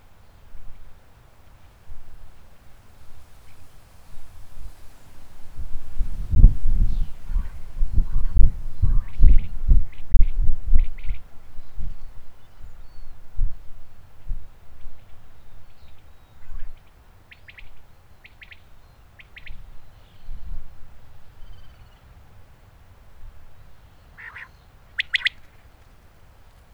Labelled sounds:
Common Quail (Coturnix coturnix)
- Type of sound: song